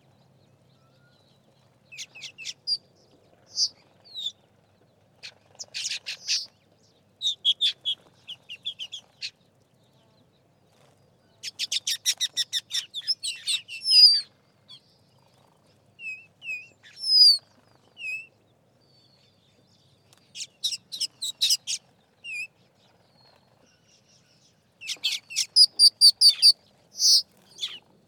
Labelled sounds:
Red-billed Quelea (Quelea quelea)